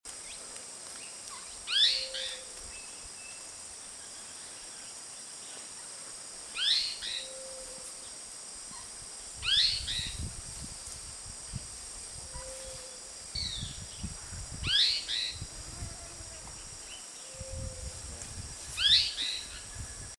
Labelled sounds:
Lesser Kiskadee (Philohydor lictor)
- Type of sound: call
- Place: Caño Lagunilla - Morelia, Caquetá, Colombia
- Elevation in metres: 240
- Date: 2021-01-16 10:00